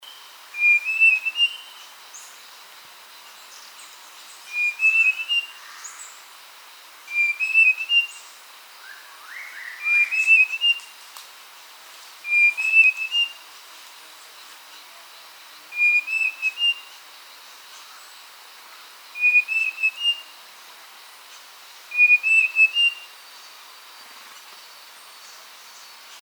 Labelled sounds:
Large Niltava (Niltava grandis)
- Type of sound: song
- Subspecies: decipiens
- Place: Bukit Fraser, border of Pahang and Selangor, Malaysia
- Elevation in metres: 1310
- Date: 2008-06-06 11:13
- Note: Male. Response to playback